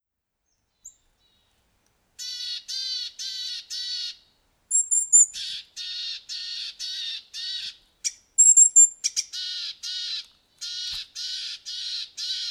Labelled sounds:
Willow Tit (Poecile montanus)
- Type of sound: call
- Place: Stor-Bränntjärnmyran, Vindeln Municipality, Västerbottens län, Sweden
- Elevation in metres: 220
- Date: 2021-09-29 14:00